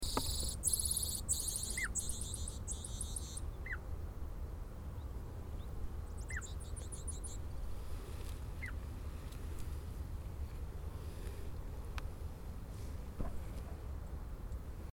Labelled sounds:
Dot-winged Crake (Laterallus spiloptera)
- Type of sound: call
- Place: Rio Luján (Reserva Otamendi), Campana, Prov. Buenos Aires, Argentina
- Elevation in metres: 18
- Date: 2010-10-15 10:48